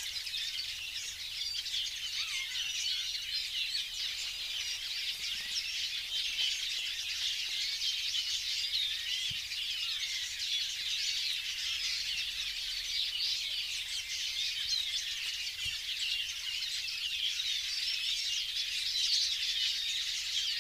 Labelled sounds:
Common Linnet (Linaria cannabina)